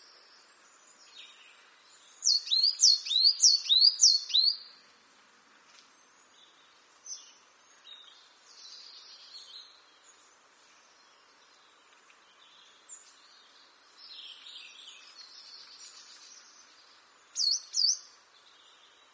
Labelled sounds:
Coal Tit (Periparus ater)
- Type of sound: song